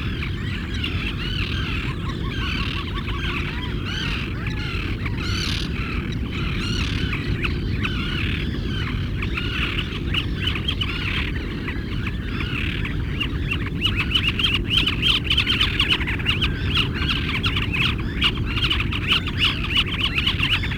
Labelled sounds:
Semipalmated Plover (Charadrius semipalmatus)
- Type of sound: call